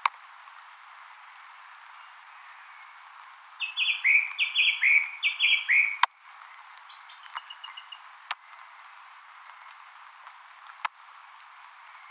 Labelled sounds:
Song Thrush (Turdus philomelos)
- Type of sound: song